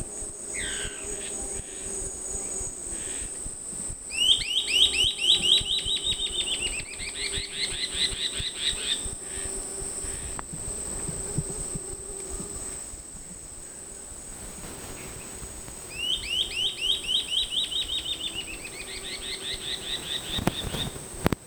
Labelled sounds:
White-cheeked Antbird (Gymnopithys leucaspis)
- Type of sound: song
- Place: San Lorenzo, Loreto, Peru
- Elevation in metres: 160
- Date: 2022-11-05 07:00